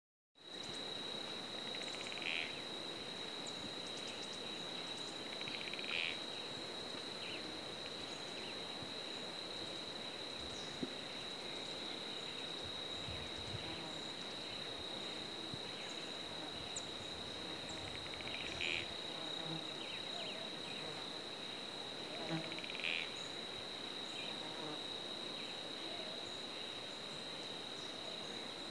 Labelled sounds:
Chestnut-crested Cotinga (Ampelion rufaxilla)
- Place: Abra de Maruncunca, Puno, Peru
- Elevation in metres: 2100
- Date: 2021-10-09 10:30